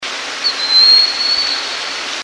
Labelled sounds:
Broad-winged Hawk (Buteo platypterus)
- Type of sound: call
- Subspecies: platypterus
- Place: Cabañas San Isidro, Cosanga, Napo, Ecuador
- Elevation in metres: 2100
- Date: 2001-11-11 12:00